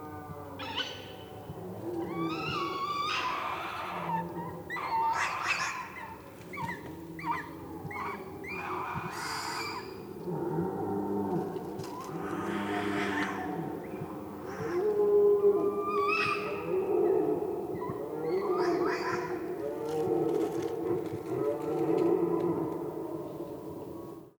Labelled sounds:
Tawny Owl (Strix aluco)